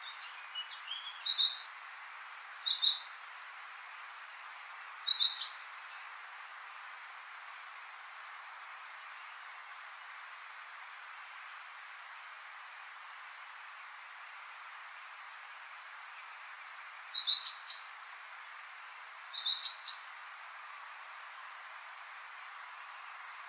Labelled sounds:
Common Chaffinch (Fringilla coelebs)
- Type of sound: call